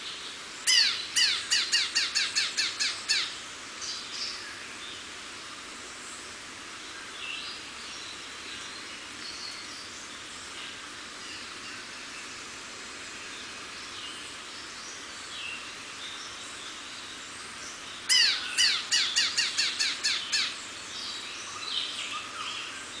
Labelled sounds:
Grey-hooded Flycatcher (Mionectes rufiventris)
- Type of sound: song
- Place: Vidal Ramos, Santa Catarina, Brazil
- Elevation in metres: 360
- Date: 2011-10-26 08:00